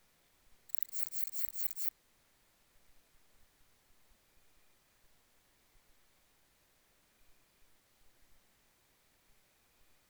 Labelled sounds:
Akarnanika Greek Bush-cricket (Parnassiana nigromarginata)
- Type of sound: calling song